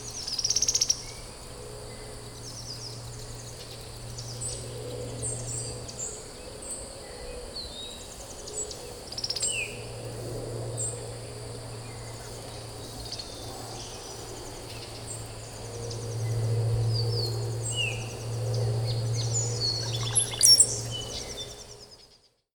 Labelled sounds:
Brown-headed Cowbird (Molothrus ater)